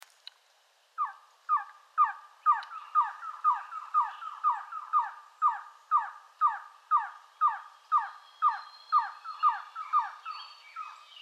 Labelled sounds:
Mountain Trogon (Trogon mexicanus)
- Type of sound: song
- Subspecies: clarus
- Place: Reserva de la Chara Pinta (Tufted Jay Preserve), Sinaloa, Mexico
- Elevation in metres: 2100
- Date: 2019-04-20 14:35
- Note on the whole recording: two males; one flew over to within 5 m of the other, prior to that I alternated between the two; 7-10 m up in oaks and pines; went silent after this for five minutes, and I gave up, then I heard some quavering calls, which I missed, the song resumed, which is after the interval is shortened by five minutes at 3:03; again the birds approached each other and went silent